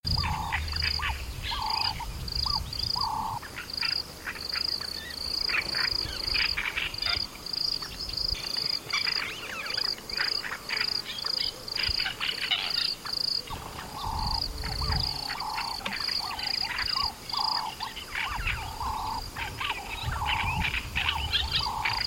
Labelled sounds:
Great Reed Warbler (Acrocephalus arundinaceus)
- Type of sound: song
- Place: Port Alfred, Western District, Eastern Cape, South Africa
- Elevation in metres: 0
- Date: 2016-02-23 07:30